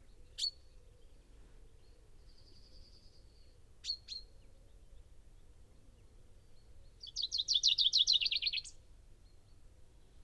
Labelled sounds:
Common Chaffinch (Fringilla coelebs)